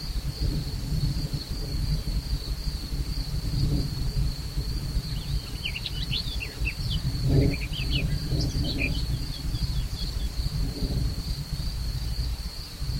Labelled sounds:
Barred Warbler (Curruca nisoria)